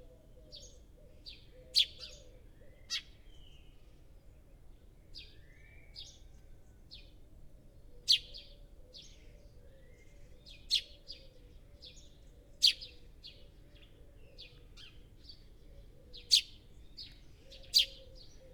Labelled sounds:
Eurasian Tree Sparrow (Passer montanus)
- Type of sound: call